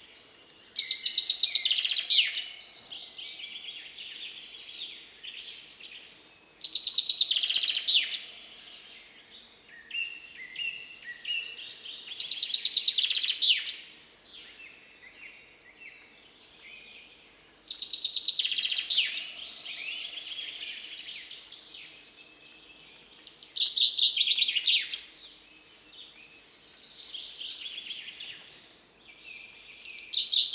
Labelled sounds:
Common Chaffinch (Fringilla coelebs)
- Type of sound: song